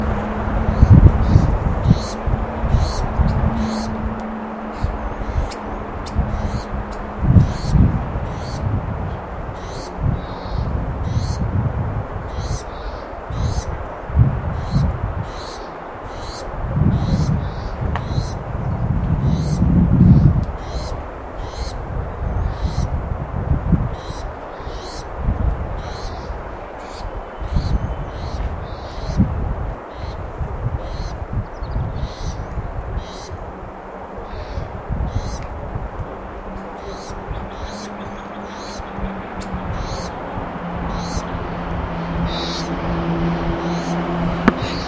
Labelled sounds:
Warbling Vireo (Vireo gilvus)
- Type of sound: begging call
- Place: Buckhorn Campground, San Gabriel Mountains, Los Angeles County, California, United States
- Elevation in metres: 2000
- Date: 2017-08-12 14:57
- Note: Begging calls recorded at a distance of 3-5 meters. There were at least two HY birds and one adult in this group. Recorded in a mixed forest with white alder, white fir, incense cedar, Jeffrey pine, sugar pine, canyon live oak, a small number of black oaks, willows, Mexican elderberry, and montane chaparral. The birds were moving among alders when I recorded them. Conditions were somewhat windy with noise from people in the campground and passing cars and motorcycles. Equipment: Sony PCM-M10 recorder and a Sennheiser ME67 microphone. Edits: trimmed